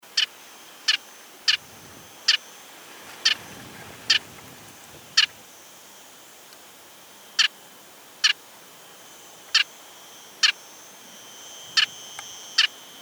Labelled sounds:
Balearic Warbler (Curruca balearica)
- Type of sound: call
- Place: Vall de Boquer, Mallorca, Spain
- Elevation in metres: 80
- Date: 2019-08-08